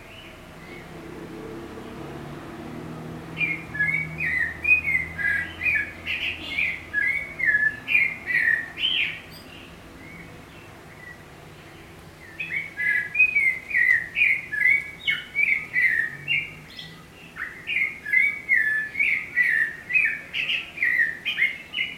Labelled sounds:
Clay-colored Thrush (Turdus grayi)
- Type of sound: song